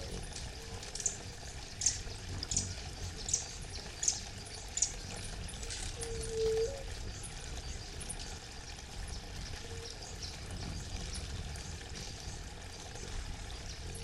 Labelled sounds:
White-tipped Dove (Leptotila verreauxi)
- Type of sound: song